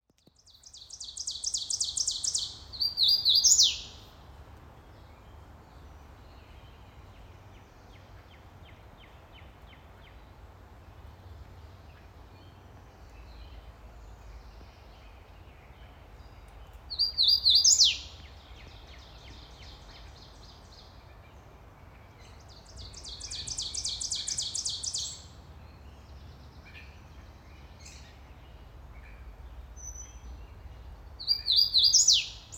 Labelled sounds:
Hooded Warbler (Setophaga citrina)
- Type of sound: song
- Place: Cape Cod (near Barnstable), Barnstable County, Massachusetts, United States
- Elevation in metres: 10
- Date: 2020-05-23 09:30